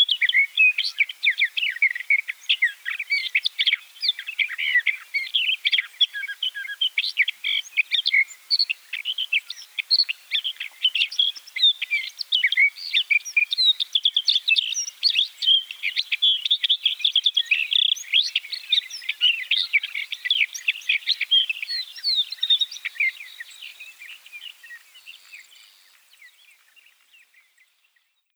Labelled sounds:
Sage Thrasher (Oreoscoptes montanus)
- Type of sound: song